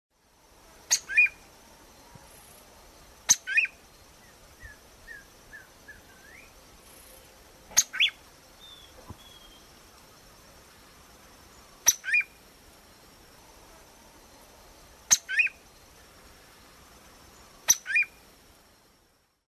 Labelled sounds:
Groove-billed Ani (Crotophaga sulcirostris)
- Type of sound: song
- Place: El Triunfo Alto, Chaguarpamba, Loja, Ecuador
- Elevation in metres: 1100
- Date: 2012-07-03 11:30